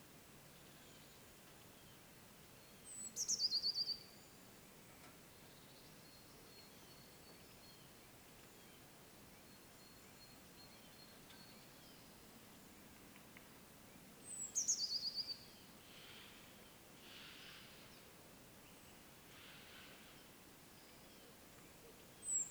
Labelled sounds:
Eurasian Blue Tit (Cyanistes caeruleus)
- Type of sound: song
- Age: adult
- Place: Gmina Rydzyna (near Rydzyna), Powiat leszczyński, Wielkopolskie, Poland
- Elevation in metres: 90
- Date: 2023-02-12 08:36
- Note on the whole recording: Old large castle park. No edit